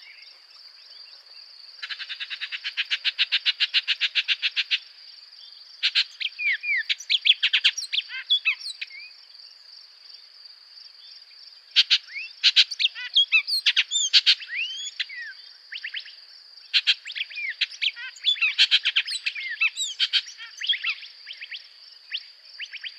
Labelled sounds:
Bullock's Oriole (Icterus bullockii)